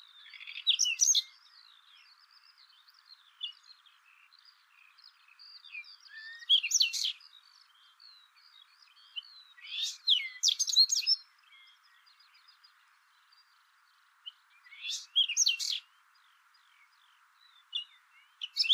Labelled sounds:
Whinchat (Saxicola rubetra)
- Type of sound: song